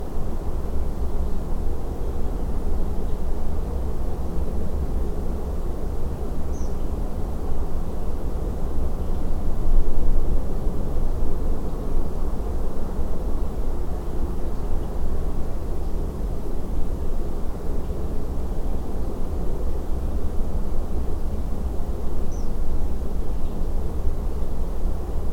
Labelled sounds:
Tree Pipit (Anthus trivialis)
- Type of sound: nocturnal flight call
- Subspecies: trivialis
- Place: Great Britain (near Shirley), West Midlands, England, United Kingdom
- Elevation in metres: 130
- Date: 2022-08-09 03:58
- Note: +6 gain applied to this recording of a Tree Pipit migrating over a suburban garden an hour before twilight